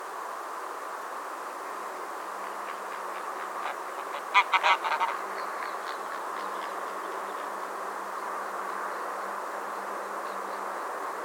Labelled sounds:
Greylag Goose (Anser anser)
- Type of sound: flight call
- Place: Maarn, Utrechtse Heuvelrug, Utrecht, Netherlands
- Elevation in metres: 10
- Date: 2018-11-18 00:30